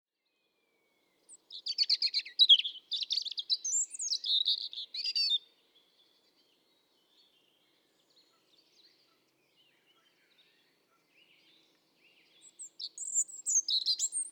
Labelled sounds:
European Robin (Erithacus rubecula)
- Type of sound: song
- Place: Källedalen, Fröstorp, Tibro, Västergötland, Sweden
- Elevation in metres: 140
- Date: 2017-05-03 20:26